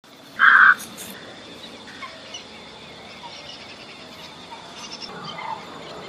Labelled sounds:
Snowy Egret (Egretta thula)
- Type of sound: flight call
- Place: Piscicultura - Goiânia, Goiânia, Goiás, Brazil
- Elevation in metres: 700
- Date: 2018-07-20 8:26